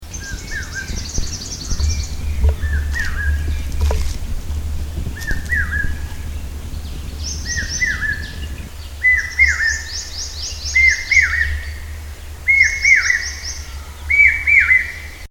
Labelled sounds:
Common Hawk-Cuckoo (Hierococcyx varius)
- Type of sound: call
- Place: Kanha National Park, Balaghat, Madhya Pradesh, India
- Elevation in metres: 650
- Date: 2007-03-04 12:00
- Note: Recorded on forest edge near entrance to Kanha National Park. Bird in trees. Recorded with Sony Minidisc MZ-R700, fed via iMic to iMac G4 set for aiff format; normalized and converted to mp3